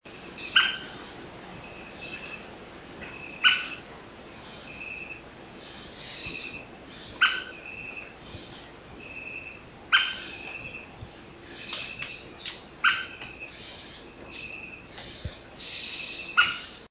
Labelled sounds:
White-winged Cotinga (Xipholena atropurpurea)
- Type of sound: call
- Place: Estação Ecológica de Murici, Alagoas, Brazil
- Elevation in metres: 500
- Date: 2007-06-14
- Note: Two birds in canopy